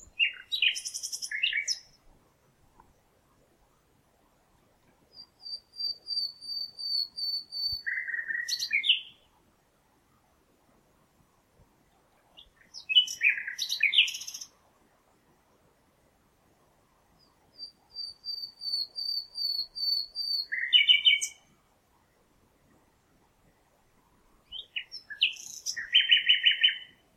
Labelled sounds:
Common Nightingale (Luscinia megarhynchos)
- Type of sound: song